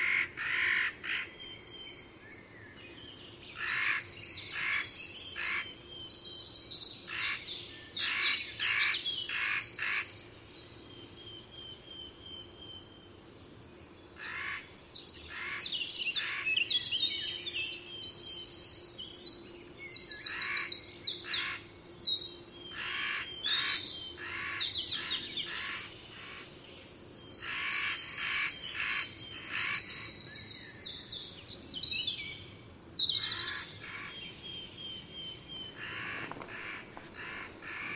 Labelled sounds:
Spotted Nutcracker (Nucifraga caryocatactes)
- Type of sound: call